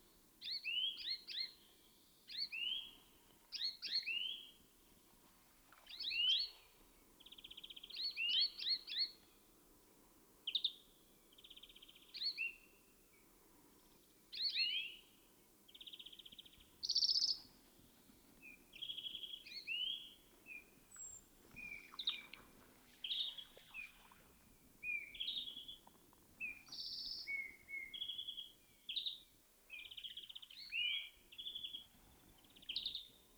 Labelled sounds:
European Greenfinch (Chloris chloris)
- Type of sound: song